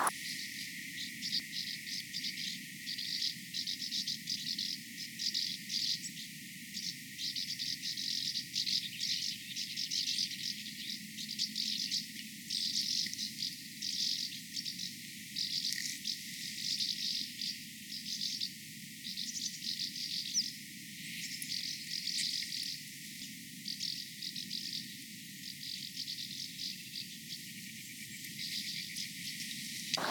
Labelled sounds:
Common House Martin (Delichon urbicum)
- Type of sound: flight call
- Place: Kortrijk, West Flanders, Flanders, Belgium
- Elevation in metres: 50
- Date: 2014-08-15 10:00
- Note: 40 migrating birds